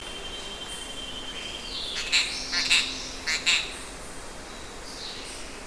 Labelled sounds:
Masked Tityra (Tityra semifasciata)